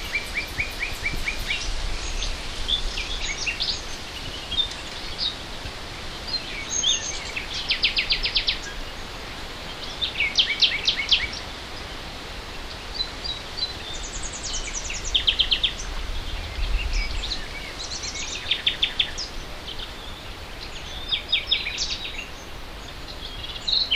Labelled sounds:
Common Nightingale (Luscinia megarhynchos)
- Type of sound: song